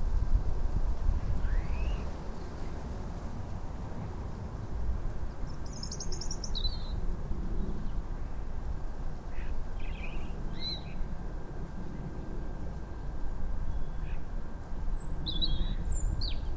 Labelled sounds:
European Robin (Erithacus rubecula)
- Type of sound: song